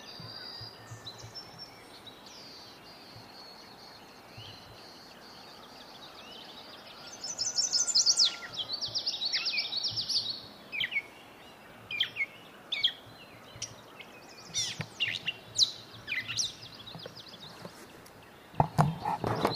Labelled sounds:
Chestnut-sided Warbler (Setophaga pensylvanica)
- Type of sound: song